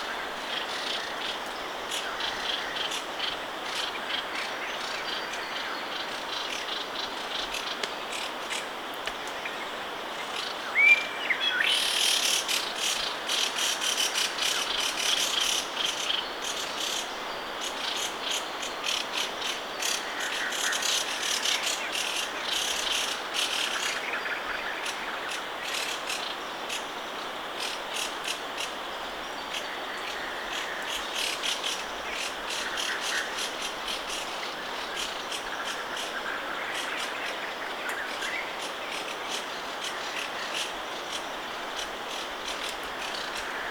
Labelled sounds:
Tanzanian Illadopsis (Illadopsis distans)
- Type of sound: call